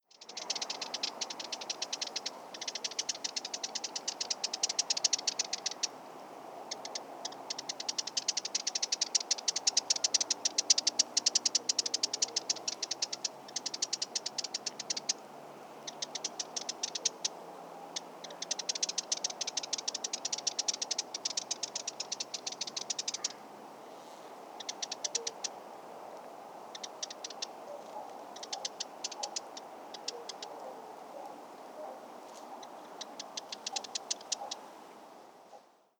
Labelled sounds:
Sardinian Warbler (Curruca melanocephala)
- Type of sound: alarm call
- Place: Roquefixade, Ariège, Occitanie, France
- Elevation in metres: 850
- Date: 2020-02-02 10:30